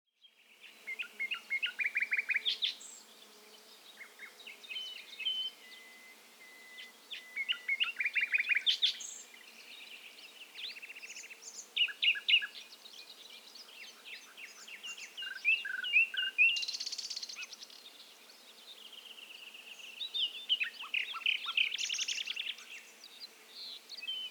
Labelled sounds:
Common Nightingale (Luscinia megarhynchos)
- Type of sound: song
- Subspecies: africana
- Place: Darkesh, Maneh Va Samalqan, North Khorasan Province, Iran
- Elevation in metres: 1200
- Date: 2022-04-29 07:45